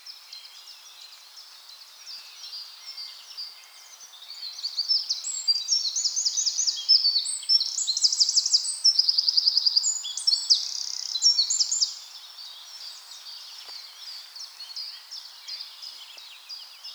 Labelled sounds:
Eurasian Wren (Troglodytes troglodytes)
- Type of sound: song